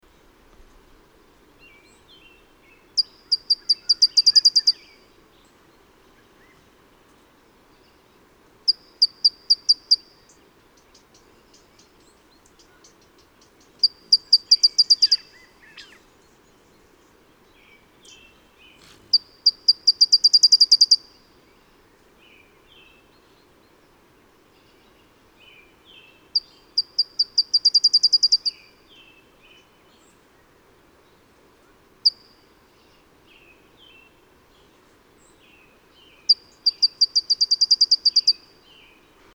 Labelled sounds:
California Towhee (Melozone crissalis)
- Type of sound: song
- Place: Penn Valley, Nevada County, California, United States
- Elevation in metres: 200
- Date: 2014-04-24 06:34